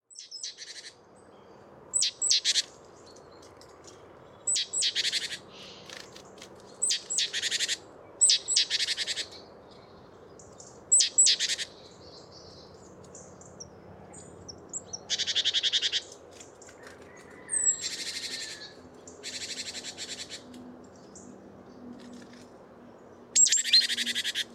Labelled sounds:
Great Tit (Parus major)
- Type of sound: alarm call, call
- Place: El Vallès Oriental (near Granollers), Barcelona, Catalunya, Spain
- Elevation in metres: 100
- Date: 2019-12-14 09:30